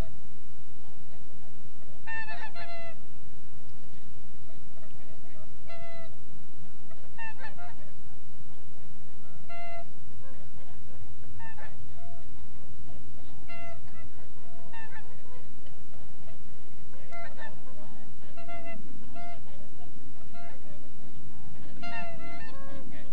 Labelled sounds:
Whooper Swan (Cygnus cygnus)
- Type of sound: nocturnal flight call